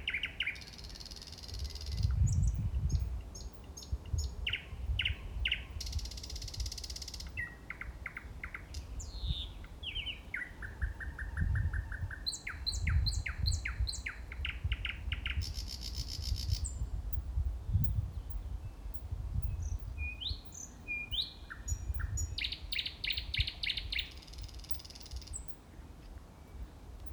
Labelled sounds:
Thrush Nightingale (Luscinia luscinia)
- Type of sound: song